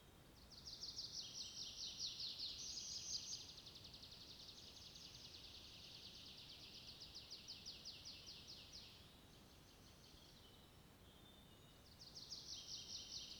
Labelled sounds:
Tree Pipit (Anthus trivialis)
- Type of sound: song